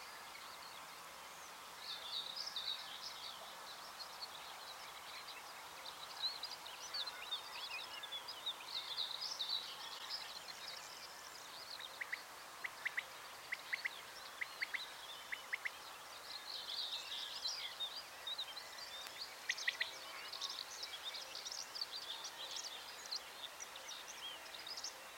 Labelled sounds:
Common Quail (Coturnix coturnix)
- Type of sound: song